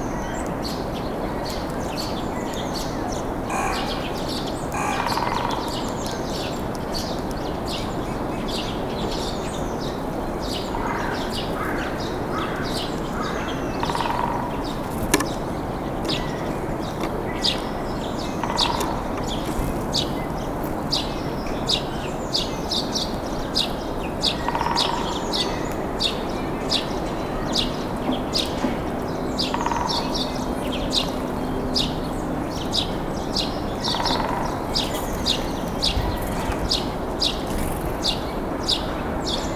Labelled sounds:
Eurasian Tree Sparrow (Passer montanus)